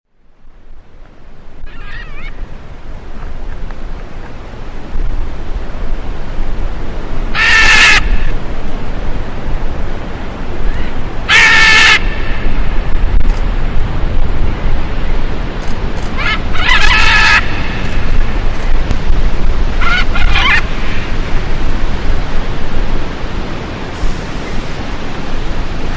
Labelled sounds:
Red-and-green Macaw (Ara chloropterus)
- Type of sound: call
- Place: Parque Nacional Chapada dos Guimarães, Mato Grosso state, Brazil
- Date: 2011-06-08 11:00